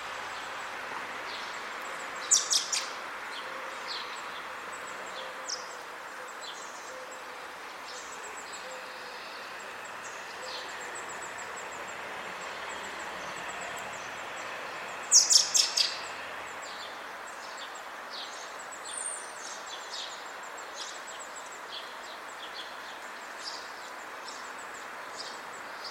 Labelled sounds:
Common Blackbird (Turdus merula)
- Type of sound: alarm call